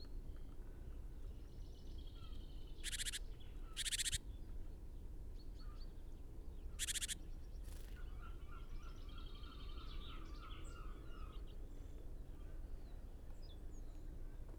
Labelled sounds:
Great Tit (Parus major)
- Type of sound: call
- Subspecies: newtoni
- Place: Ryedale District, (near Weaverthorpe), North Yorkshire, England, United Kingdom
- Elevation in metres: 130
- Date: 2020-03-03 06:32